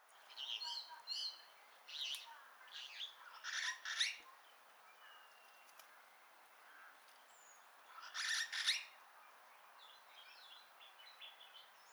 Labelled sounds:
Long-tailed Glossy Starling (Lamprotornis caudatus)
- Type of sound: call
- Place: Parc forestier de Hann, Dakar, Senegal
- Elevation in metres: 10
- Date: 2016-12-12 16:30
- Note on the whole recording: Contact calls by a few birds